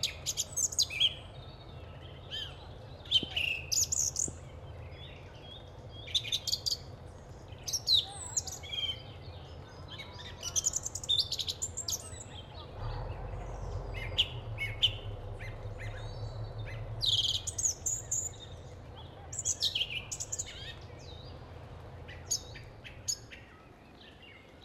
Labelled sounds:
Song Thrush (Turdus philomelos)
- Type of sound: song